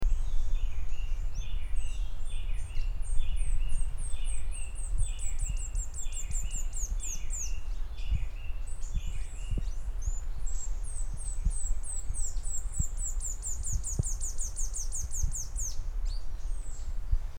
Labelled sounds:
Montane Woodcreeper (Lepidocolaptes lacrymiger)
- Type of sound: song
- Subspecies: sneiderni
- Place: R. N. Rio Blanco, Caldas, Colombia
- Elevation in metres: 2800
- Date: 2008-02-11 09:45
- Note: Love this song!